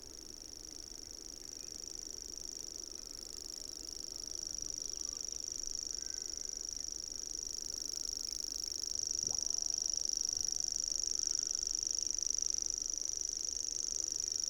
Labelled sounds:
Common Grasshopper Warbler (Locustella naevia)
- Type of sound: song
- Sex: male
- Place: Dervaig, Argyll and Bute, Scotland, United Kingdom
- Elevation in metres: 0
- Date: 2011-05-03 06:01